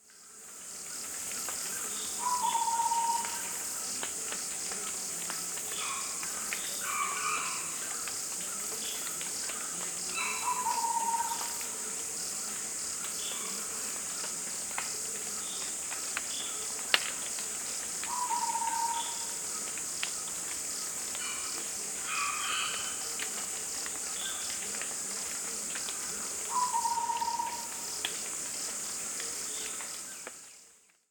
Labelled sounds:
Sri Lanka Scimitar Babbler (Pomatorhinus melanurus)
- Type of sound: call
- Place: Sinharaja Forest Reserve, Sri Lanka
- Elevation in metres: 650
- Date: 2014-05-31 08:30